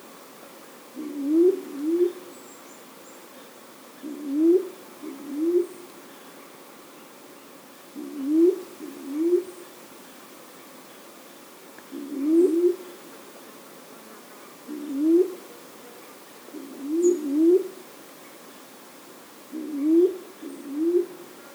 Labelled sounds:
Red-eared Fruit Dove (Ptilinopus fischeri)
- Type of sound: song